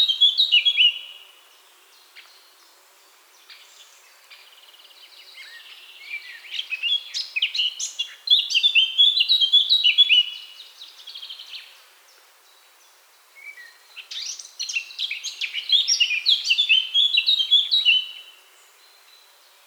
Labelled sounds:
Eurasian Blackcap (Sylvia atricapilla)
- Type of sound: song